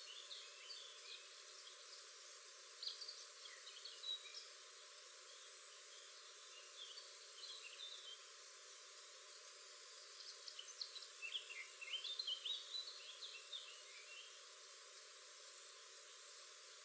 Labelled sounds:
Eurasian Blackcap (Sylvia atricapilla)
- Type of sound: song